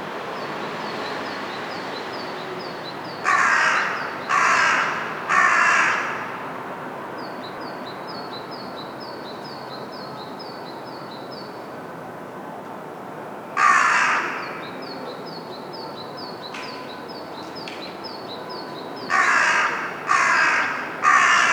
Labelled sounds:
Carrion Crow (Corvus corone)
- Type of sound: call